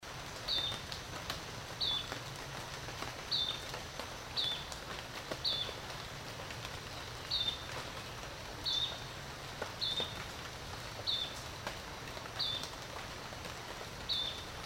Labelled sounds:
Yellow-bellied Flycatcher (Empidonax flaviventris)
- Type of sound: call
- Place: Lancetilla Botanical Gardens (Tela), Honduras
- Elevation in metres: 30
- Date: 2016-02-05 08:00